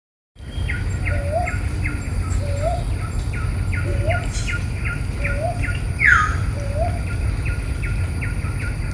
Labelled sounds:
Brown Hawk-Owl (Ninox scutulata)
- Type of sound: song
- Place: Bukit Timah Nature Reserve, Singapore
- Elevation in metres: 40
- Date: 2020-06-17 07:00